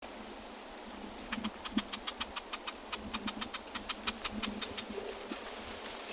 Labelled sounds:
Long-billed Wren (Cantorchilus longirostris)
- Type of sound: call
- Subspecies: bahiae
- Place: Inhambupe, Inhambupe, Bahia, Brazil
- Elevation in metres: 180
- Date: 2014-03-19 06:00
- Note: FCF0773 - Fonoteca Casa da Floresta